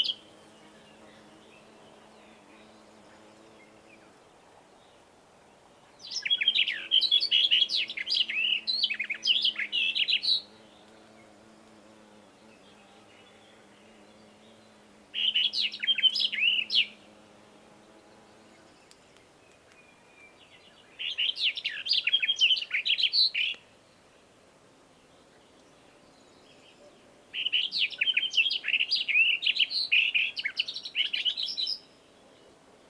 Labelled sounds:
Barred Warbler (Curruca nisoria)
- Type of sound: song